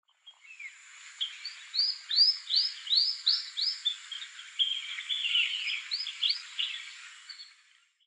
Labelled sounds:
Scarlet Minivet (Pericrocotus speciosus)
- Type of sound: song
- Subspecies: fohkiensis
- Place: Tianzhu Mountain Forest Park, Xiamen, Fujian, China
- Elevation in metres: 60
- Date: 2020-07-31 16:30